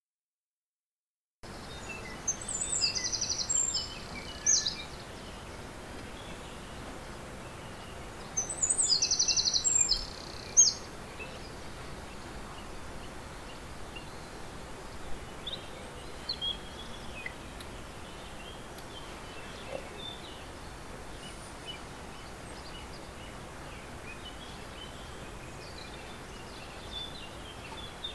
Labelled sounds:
Eurasian Wren (Troglodytes troglodytes)
- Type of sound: song
- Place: Ferrol, A Coruña, Galicia, Spain
- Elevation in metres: 90
- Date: 2020-04-04 17:30